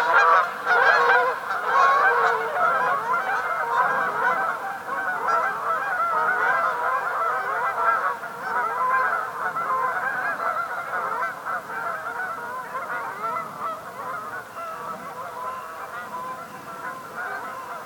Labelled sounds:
Canada Goose (Branta canadensis)